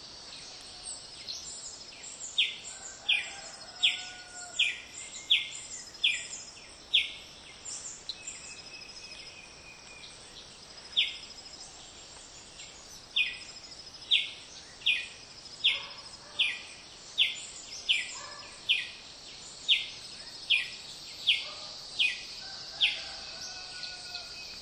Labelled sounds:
Ruby-crowned Tanager (Tachyphonus coronatus)